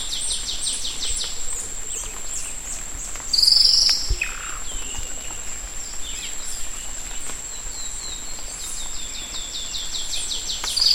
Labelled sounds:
Bay Wren (Cantorchilus nigricapillus)